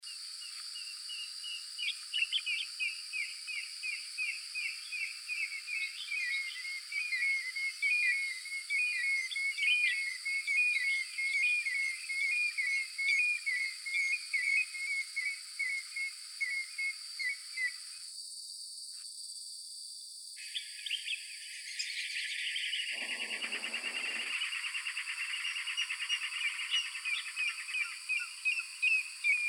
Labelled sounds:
African Grey Hornbill (Lophoceros nasutus)
- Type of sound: song
- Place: KARFIGUELA, Burkina Faso
- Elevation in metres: 280
- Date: 2010-02-15 10:12
- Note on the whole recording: duetting pair